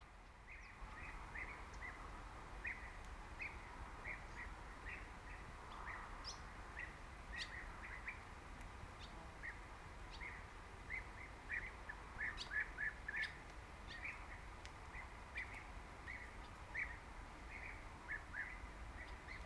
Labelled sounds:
European Bee-eater (Merops apiaster)
- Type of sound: flight call
- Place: Eğirdir, Eğirdir, Isparta, Turkey
- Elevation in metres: 900
- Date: 2022-09-03 20:00
- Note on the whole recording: A large group of european bee eater was feeding over the lakeside during their migration